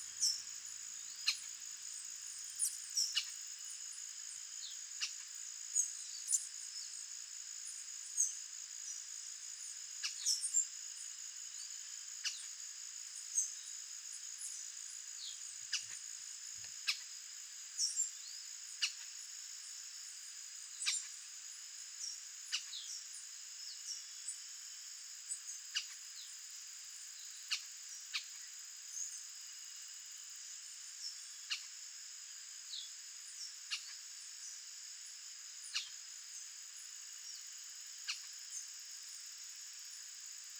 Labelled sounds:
Velasquez's Woodpecker (Melanerpes santacruzi)
- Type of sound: call